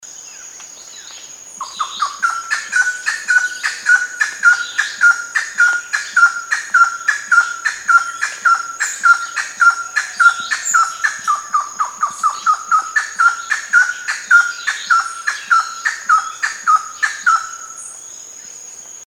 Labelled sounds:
Brown Wood Rail (Aramides wolfi)
- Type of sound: song
- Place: Near Pedro Vicente Maldonado, Pichincha, Ecuador
- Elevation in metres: 450
- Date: 2009-06-01 07:35